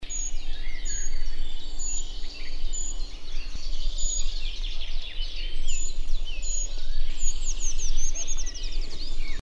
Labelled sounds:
Eurasian Treecreeper (Certhia familiaris)
- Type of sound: call, song
- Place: Noteć Forest (near Chlebowo), Wielkopolskie Voivodeship, Poland
- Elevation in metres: 70
- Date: 2013-05-02 05:30